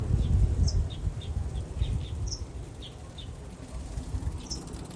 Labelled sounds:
Arctic Warbler (Phylloscopus borealis)
- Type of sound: call
- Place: 關渡自然公園西南賞鳥廣場 (near Taipei), Beitou District, Taipei City, Taiwan
- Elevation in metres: 0
- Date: 2023-11-19 16:00
- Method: in the hand